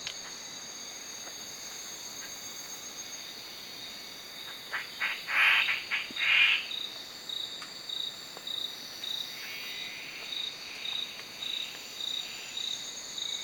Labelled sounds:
Fluffy-backed Tit-Babbler (Macronus ptilosus)
- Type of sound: call